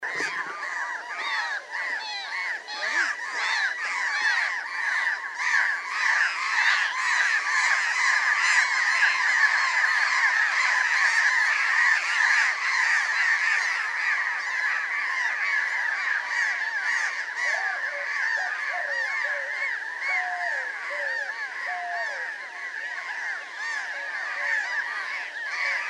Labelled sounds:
Sinaloa Crow (Corvus sinaloae)
- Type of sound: call
- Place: Los Hornos, Cajeme, Sonora, Mexico
- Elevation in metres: 40
- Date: 2018-05-08 17:42
- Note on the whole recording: about 30 birds, perched and in swirling flight; interval shortened at 0:57